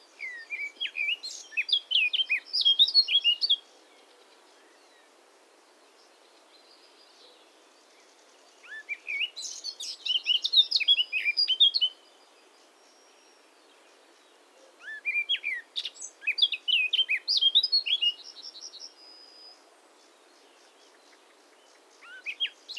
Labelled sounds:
Eurasian Blackcap (Sylvia atricapilla)
- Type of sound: song
- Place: Tychy, Mikołów County, śląskie, Poland
- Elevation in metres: 300
- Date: 2020-05-10 13:30
- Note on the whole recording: Meadows near the edge of the forest, high pass filter 300 Hz 48 dB, ZOOM H1n